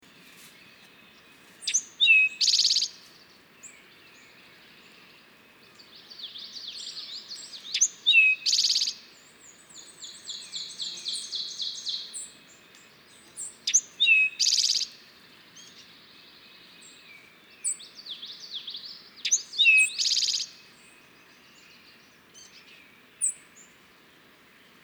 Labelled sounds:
Eastern Towhee (Pipilo erythrophthalmus)
- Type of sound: song
- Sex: male
- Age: adult
- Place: Lancy Brook Wetlands Brookline / Mason, Hillsborough County, New Hampshire, United States
- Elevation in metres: 110
- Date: 2020-05-11 08:30